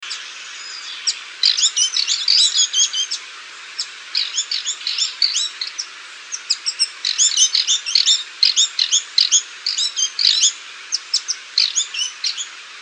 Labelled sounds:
Crested Ant Tanager (Habia cristata)
- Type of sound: song
- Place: Central Valle de Anchicaya, off Valle del Cauca, Colombia
- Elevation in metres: 1000
- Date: 2017-09-18 06:18